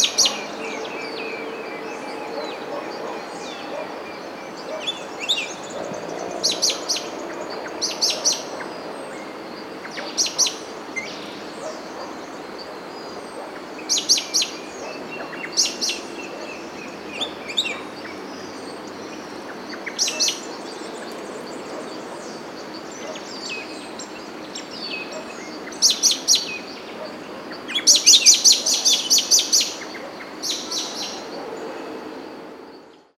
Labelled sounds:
Chiguanco Thrush (Turdus chiguanco)
- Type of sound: call